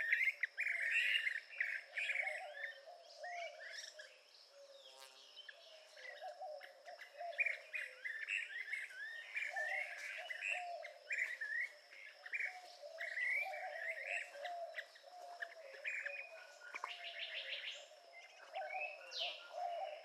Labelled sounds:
Brown-crested Flycatcher (Myiarchus tyrannulus)